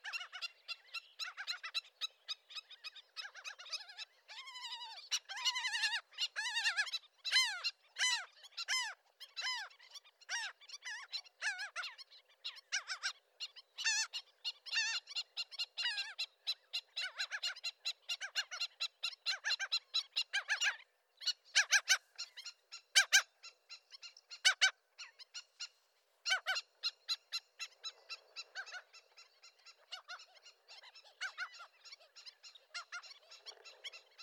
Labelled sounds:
Laughing Gull (Leucophaeus atricilla)
- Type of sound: flight call